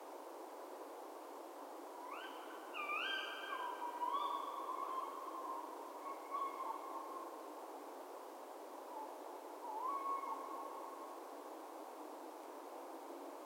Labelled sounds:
Tawny Owl (Strix aluco)
- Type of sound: call
- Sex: female
- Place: Siebentischwald, Augsburg, Bavarian Swabia, Bavaria, Germany
- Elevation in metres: 500
- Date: 2015-09-05 21:00
- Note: in mixed forest - :sound was trapped. - same birds like XC279531 and XC279533